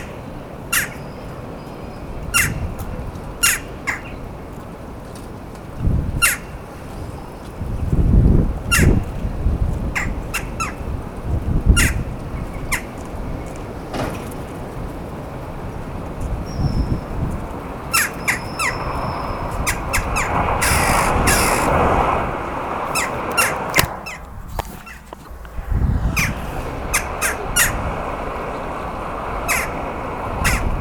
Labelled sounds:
Western Jackdaw (Coloeus monedula)
- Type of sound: song